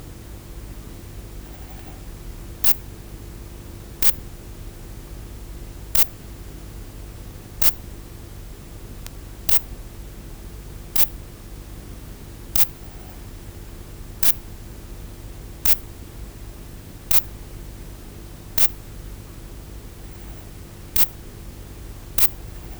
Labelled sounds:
Greek Ornate Bush-cricket (Metaplastes oertzeni)
- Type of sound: calling song
- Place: Akhaia, Kalentzi at Erymanthos, Greece
- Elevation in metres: 900
- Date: 1986-07-31